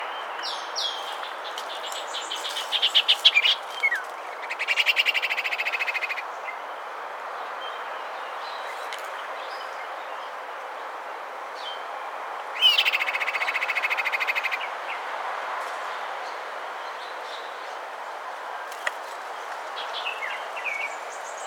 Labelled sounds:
Common Iora (Aegithina tiphia)
- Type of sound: call
- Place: West Coast Park, Singapore
- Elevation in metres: 10
- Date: 2020-04-02 11:52